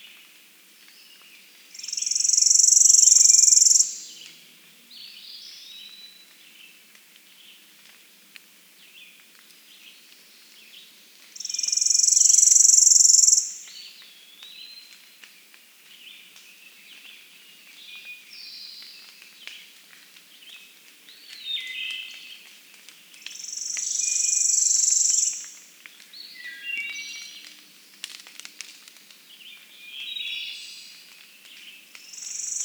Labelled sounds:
Worm-eating Warbler (Helmitheros vermivorum)
- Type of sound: song